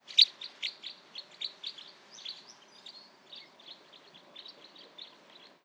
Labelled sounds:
Red Crossbill (Loxia curvirostra)
- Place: Åheden, Umeå Municipality, Västerbottens län, Sweden
- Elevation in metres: 0
- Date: 2021-08-20 08:00